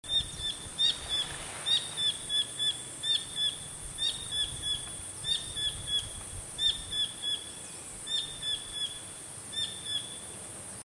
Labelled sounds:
Collared Kingfisher (Todiramphus chloris)
- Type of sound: song
- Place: Kaligua, Kabupaten Brebes, Jawa Tengah, Indonesia
- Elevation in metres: 1500
- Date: 2016-09-16 10:10